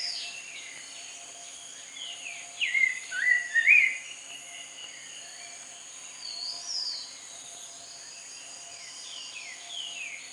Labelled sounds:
Abbott's Babbler (Malacocincla abbotti)
- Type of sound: song